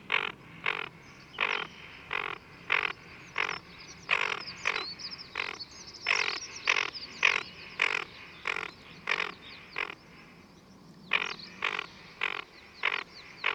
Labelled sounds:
Tufted Duck (Aythya fuligula)